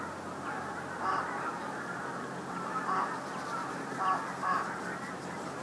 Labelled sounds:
Little Egret (Egretta garzetta)
- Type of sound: call, flight call
- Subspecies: garzetta
- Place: Knott End-on-Sea, Fylde, Lancashire, England, United Kingdom
- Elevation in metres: 0
- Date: 2017-10-30 07:13